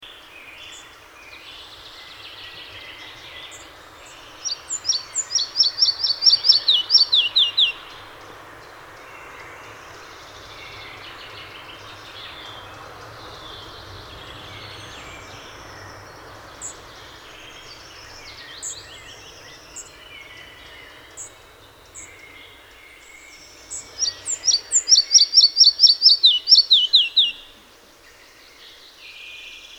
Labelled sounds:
Red-breasted Flycatcher (Ficedula parva)
- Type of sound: call, song
- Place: Trzcianne (near Szorce), Mońki County, Podlaskie Voivodeship, Poland
- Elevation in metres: 110
- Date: 2011-05-05 15:00